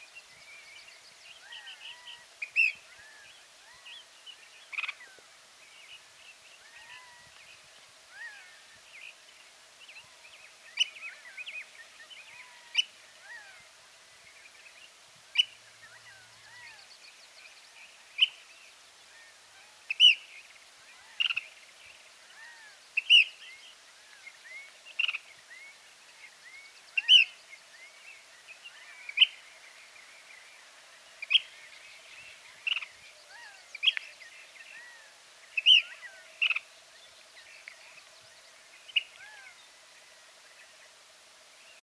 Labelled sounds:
Ash-throated Flycatcher (Myiarchus cinerascens)
- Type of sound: song